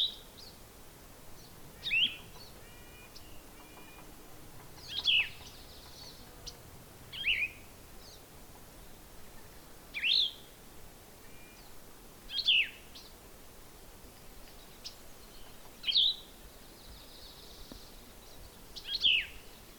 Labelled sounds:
Plumbeous Vireo (Vireo plumbeus)
- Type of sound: song